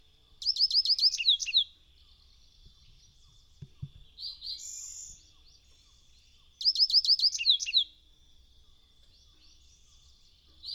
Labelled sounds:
Yellow-eyed Junco (Junco phaeonotus)
- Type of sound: song
- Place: San Agustín Etla, San Juan Bautista Guelache, Oaxaca, Mexico
- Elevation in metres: 2400
- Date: 2021-06-22 07:00